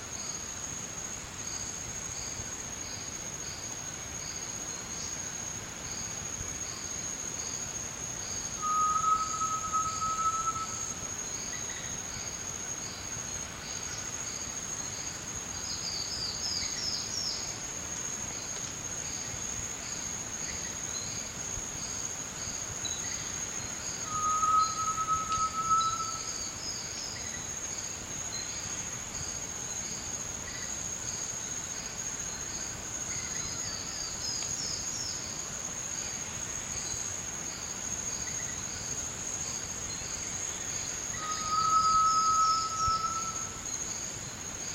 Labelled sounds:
Grey-legged Tinamou (Crypturellus duidae)
- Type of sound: song